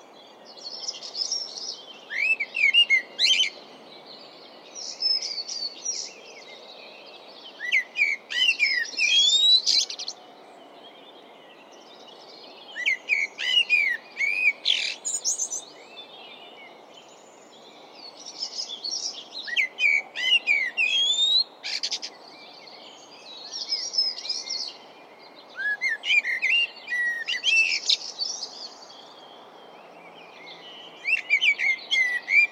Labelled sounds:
Common Blackbird (Turdus merula)
- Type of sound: song